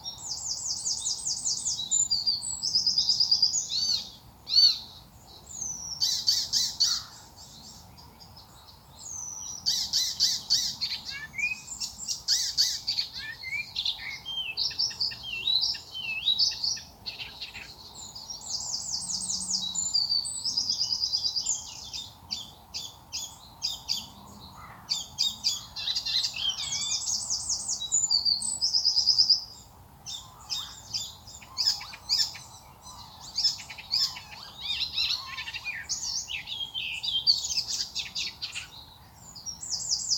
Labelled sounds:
Icterine Warbler (Hippolais icterina)
- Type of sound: song